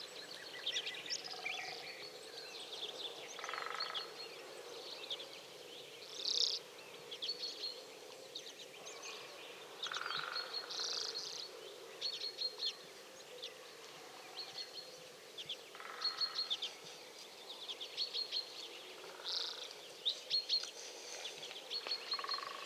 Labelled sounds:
Lesser Redpoll (Acanthis cabaret)
- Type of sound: call, flight call, song
- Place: Saint-Léger-en-Yvelines, Yvelines, Île-de-France, France
- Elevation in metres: 130
- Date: 2021-03-07 08:00